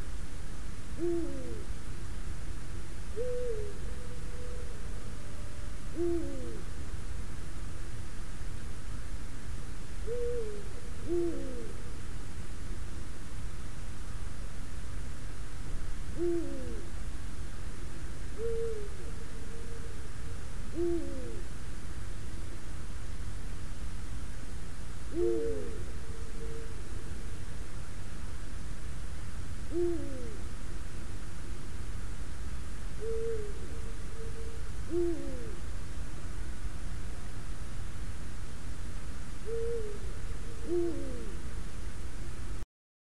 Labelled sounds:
Eurasian Eagle-Owl (Bubo bubo)
- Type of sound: song